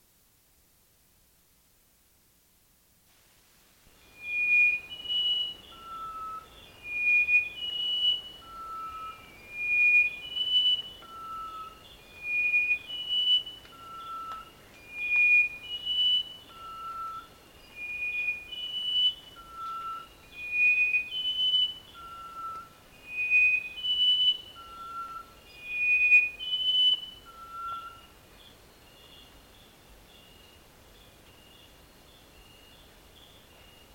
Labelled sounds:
Chestnut-breasted Wren (Cyphorhinus thoracicus)
- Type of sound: song
- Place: Corregimiento de Bitaco, Finca Montebello, Chicoral, La Cumbre, Valle del Cauca, Colombia
- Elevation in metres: 2020
- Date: 2003-04-08